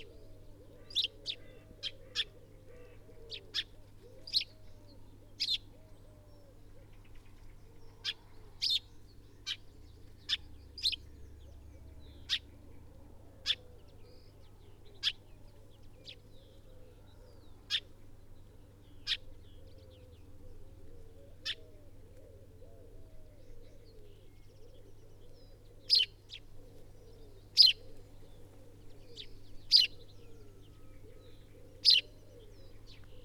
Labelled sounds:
Eurasian Tree Sparrow (Passer montanus)
- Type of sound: call